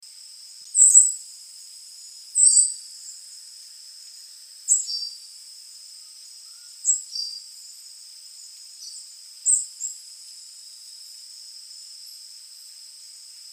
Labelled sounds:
Yellow-capped Pygmy Parrot (Micropsitta keiensis)
- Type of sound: call
- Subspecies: chloroxantha
- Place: Batanta Island, Indonesia
- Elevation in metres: 40
- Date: 2009-08-03